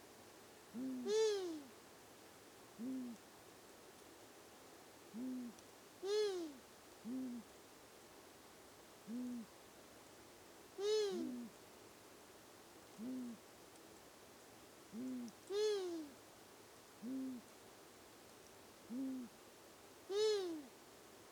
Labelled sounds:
Long-eared Owl (Asio otus)
- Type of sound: song